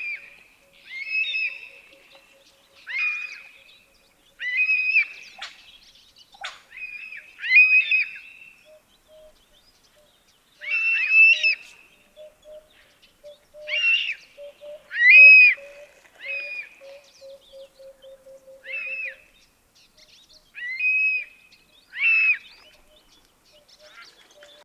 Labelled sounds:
African Hawk-Eagle (Aquila spilogaster)
- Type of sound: call